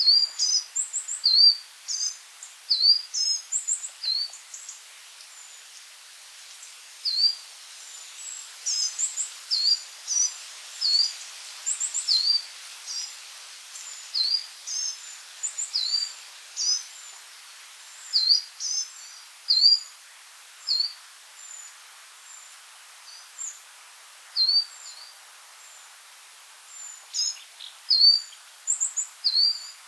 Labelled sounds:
Coal Tit (Periparus ater)
- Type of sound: alarm call, call
- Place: Valleraugue, Gard, Occitanie, France
- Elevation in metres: 1400
- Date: 2017-07-14 10:00